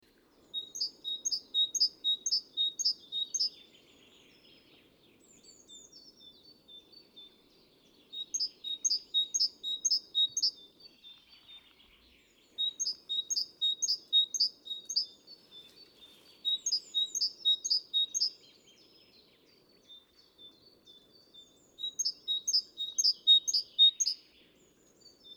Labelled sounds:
Great Tit (Parus major)
- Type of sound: song
- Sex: male
- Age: adult
- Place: Stange, Innlandet, Norway
- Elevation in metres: 150
- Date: 2021-04-17 12:35